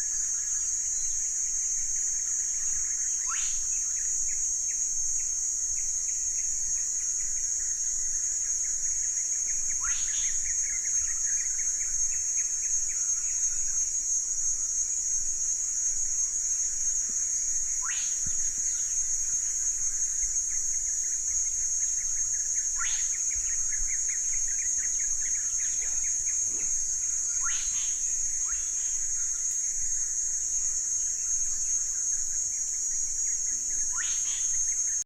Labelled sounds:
Mountain Sooty Boubou (Laniarius poensis)
- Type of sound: call